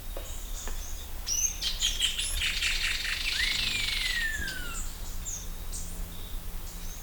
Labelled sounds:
Black-winged Saltator (Saltator atripennis)
- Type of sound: call
- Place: Parque Regional Barbas-Bremen, Filandia, Quindio. Sector Bremen-La Popa, Colombia
- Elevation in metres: 1800
- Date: 2007-11-05 06:45
- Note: OHM002A 1653. Borde de bosque. 20m del mic. Bosque montano bajo. Vocalización natural